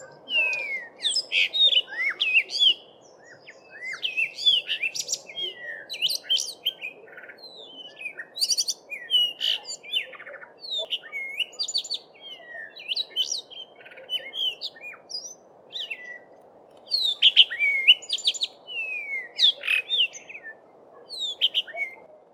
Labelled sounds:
Cape Rock Thrush (Monticola rupestris)
- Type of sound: song
- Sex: female, male
- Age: adult
- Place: Makana Local Municipality (near Grahamstown), Western District, Eastern Cape, South Africa
- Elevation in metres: 600
- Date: 2020-12-03 17:00
- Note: In this clip the female sings a song phrase, the male flies in and sings too while displaying with tail fanned, then they copulate and both sing afterwards